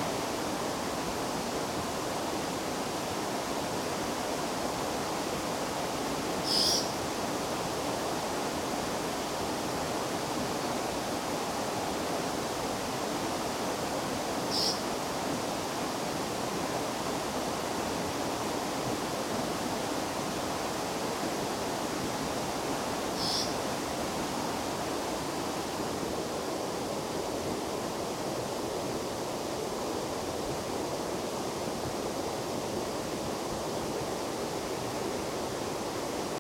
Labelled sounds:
Blue Whistling Thrush (Myophonus caeruleus)
- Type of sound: call